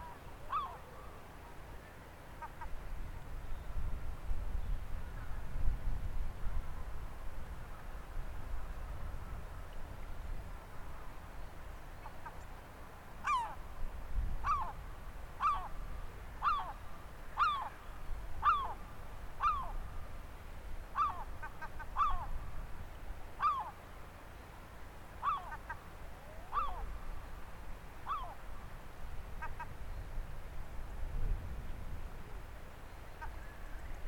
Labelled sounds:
European Herring Gull (Larus argentatus)
- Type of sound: call